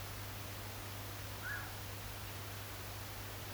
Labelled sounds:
Black-crowned Night Heron (Nycticorax nycticorax)
- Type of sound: nocturnal flight call
- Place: Waltenheim, Haut-Rhin, Grand Est, France
- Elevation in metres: 280
- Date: 2020-04-27 00:55